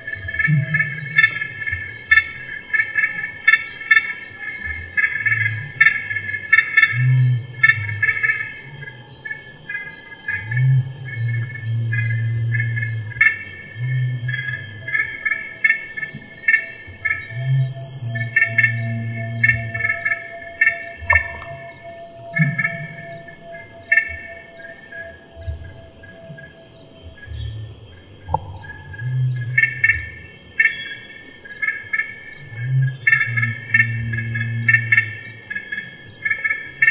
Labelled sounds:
Razor-billed Curassow (Mitu tuberosum)
- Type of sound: call
- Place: Cujubim, Rondônia, Brazil
- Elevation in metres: 110
- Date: 2014-11-04 04:30